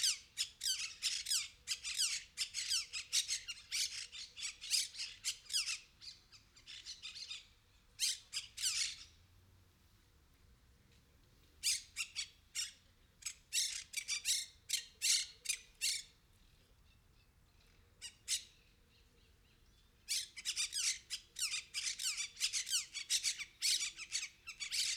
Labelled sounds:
Monk Parakeet (Myiopsitta monachus)
- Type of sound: call